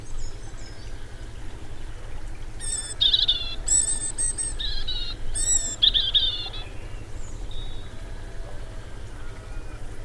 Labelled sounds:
European Robin (Erithacus rubecula)
- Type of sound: song
- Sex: male
- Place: Dervaig, Argyll and Bute, Scotland, United Kingdom
- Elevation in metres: 0
- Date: 2013-04-19 07:53